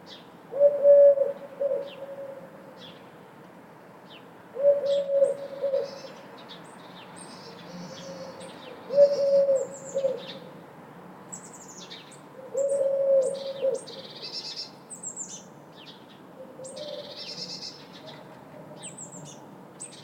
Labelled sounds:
Eurasian Collared Dove (Streptopelia decaocto)
- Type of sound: song